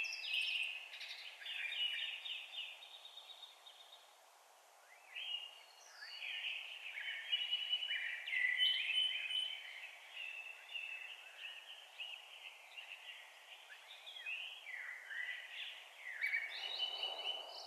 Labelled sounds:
Chinese Blackbird (Turdus mandarinus)